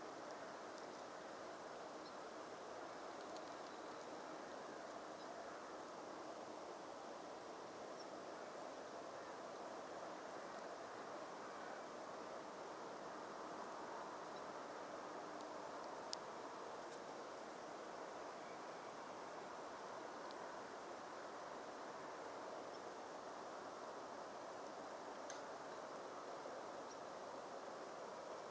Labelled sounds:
Tree Pipit (Anthus trivialis)
- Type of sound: nocturnal flight call
- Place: Tarnos, Landes, Nouvelle-Aquitaine, France
- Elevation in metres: 40
- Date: 2022-08-11 06:30
- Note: Calls at : 0:01 0:04 0:07 0:13 0:22 0:26